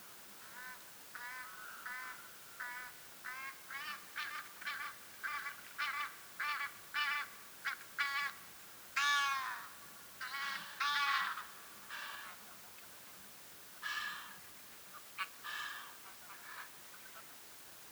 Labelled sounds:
Egyptian Goose (Alopochen aegyptiaca)
- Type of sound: call
- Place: Suedsee, Laupheim, Biberach, Tübingen, Baden-Württemberg, Germany
- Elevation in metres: 500
- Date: 2023-11-09 0:13